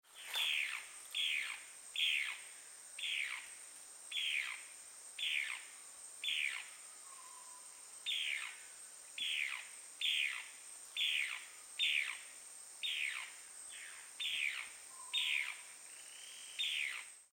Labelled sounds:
Reddish-winged Bare-eye (Phlegopsis erythroptera)
- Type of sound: alarm call
- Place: Tupana lodge, Amazonas, Brazil
- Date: 2009-07-11
- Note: after playback, male calling